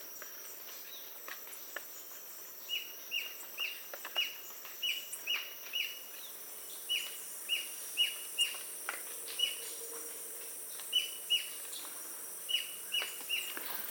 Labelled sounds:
Ferruginous Antbird (Drymophila ferruginea)
- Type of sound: call